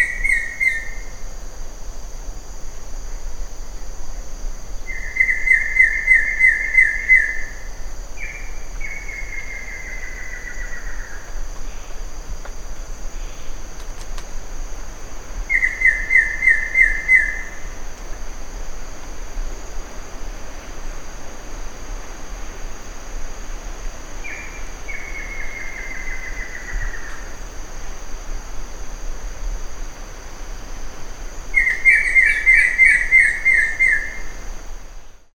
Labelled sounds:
Goeldi's Antbird (Percnostola goeldii)
- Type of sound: song